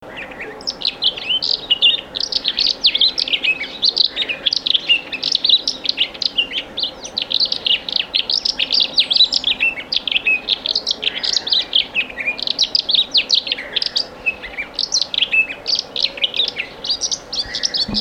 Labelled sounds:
Orange River White-eye (Zosterops pallidus)
- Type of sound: song
- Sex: male
- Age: adult
- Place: Fleurdal, Bloemfontein, Free State, South Africa
- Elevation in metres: 1400
- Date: 2020-09-20 16:00